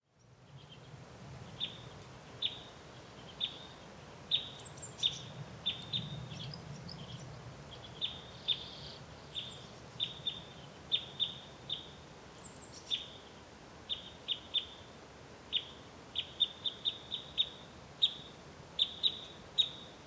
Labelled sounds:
Parrot Crossbill (Loxia pytyopsittacus)
- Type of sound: flight call
- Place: Umeå stad, Västerbottens län, Sweden
- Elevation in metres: 10
- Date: 2022-03-02 10:00